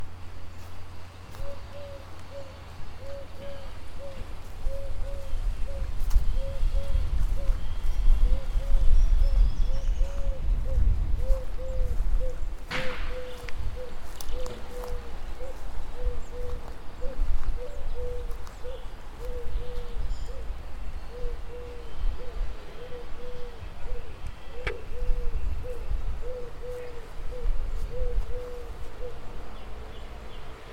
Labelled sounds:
Eurasian Collared Dove (Streptopelia decaocto)
- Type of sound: call, subsong
- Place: Baix Camp (near Cambrils), Tarragona, Catalunya, Spain
- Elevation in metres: 0
- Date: 2020-06-11 11:30